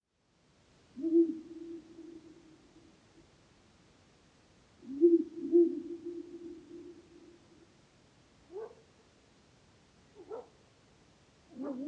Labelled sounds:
Ural Owl (Strix uralensis)
- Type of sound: song
- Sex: female, male
- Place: Umeå stad, Västerbottens län, Sweden
- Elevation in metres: 10
- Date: 2022-02-28 23:00